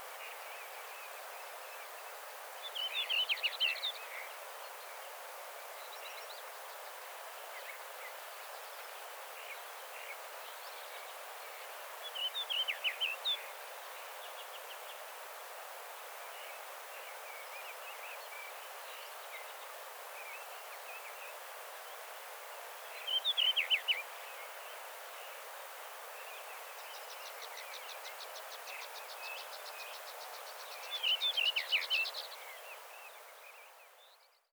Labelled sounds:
Common Rock Thrush (Monticola saxatilis)
- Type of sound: song